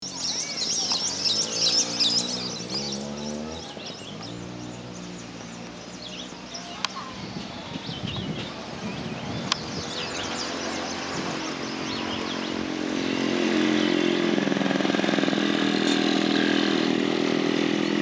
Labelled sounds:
White-collared Swift (Streptoprocne zonaris)
- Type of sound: song
- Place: Reserva Natural la playita Apia, Risaralda, Colombia
- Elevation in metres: 1500
- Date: 2013-02-21 11:00